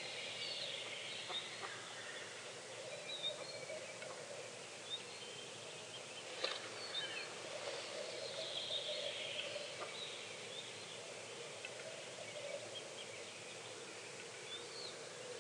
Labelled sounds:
Western Capercaillie (Tetrao urogallus)
- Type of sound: call